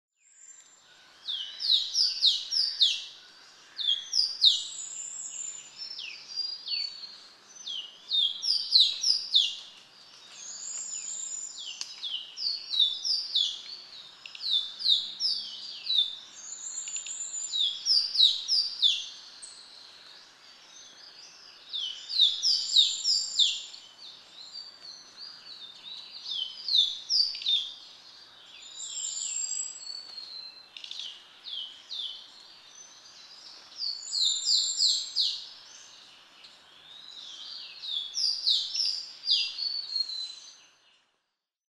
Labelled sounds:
Bornean Whistler (Pachycephala hypoxantha)
- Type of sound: song
- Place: Mount Kinabalu lower slopes, Sabah, Borneo, Malaysia
- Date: 2017-02-03 07:00